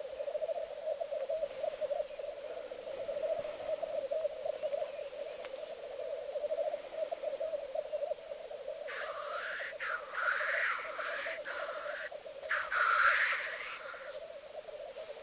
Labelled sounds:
Black Grouse (Lyrurus tetrix)
- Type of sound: lekking